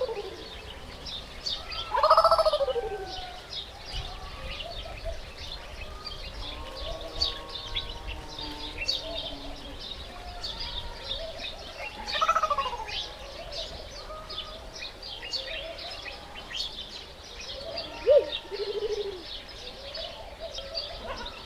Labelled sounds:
Mourning Collared Dove (Streptopelia decipiens)